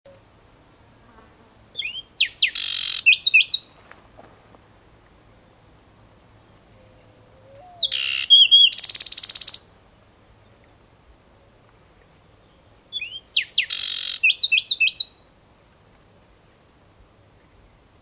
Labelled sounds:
Zapata Wren (Ferminia cerverai)
- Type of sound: song
- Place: La Turba, Cienaga Zapata, Matanzas, Cuba
- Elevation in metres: 15
- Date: 2011-04-03 09:00